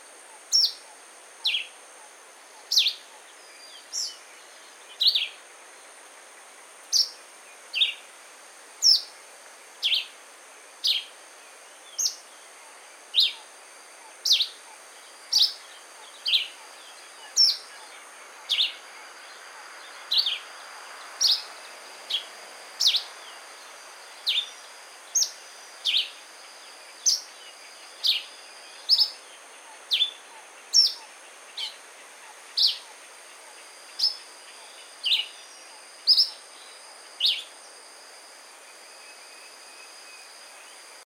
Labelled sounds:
Yellow-green Vireo (Vireo flavoviridis)
- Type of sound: song